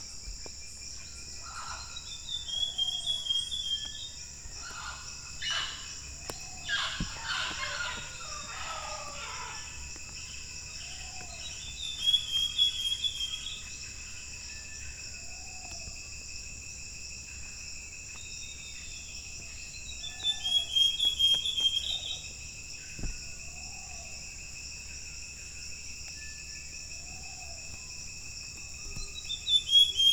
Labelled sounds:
Blue-black Grosbeak (Cyanoloxia cyanoides)
- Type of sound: song
- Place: CICRA, PE, Peru
- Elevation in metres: 350
- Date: 2007-09-24 07:15
- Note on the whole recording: Habitat: Terra firme. Perch height: 1m. Distance to observer: 5m. Id-ed by: Sight. Sex of main vocalizer: M. Number vocalizing: 1